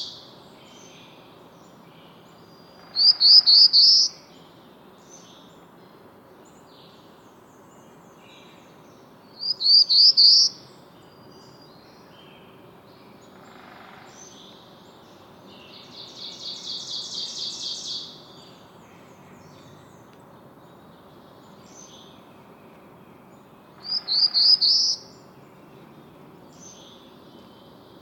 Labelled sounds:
Black-throated Blue Warbler (Setophaga caerulescens)
- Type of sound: song